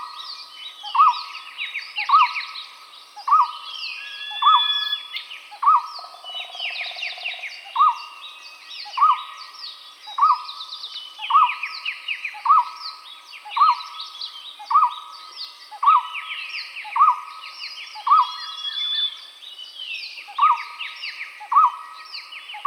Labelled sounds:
Golden-throated Barbet (Psilopogon franklinii)
- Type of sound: song